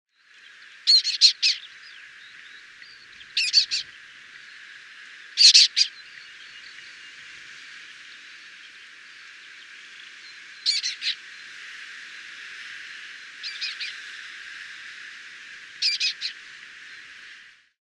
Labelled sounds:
Lesser Kestrel (Falco naumanni)
- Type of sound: call
- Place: Limouse / RN Coussouls de Crau, France
- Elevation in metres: 20
- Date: 2011-05-14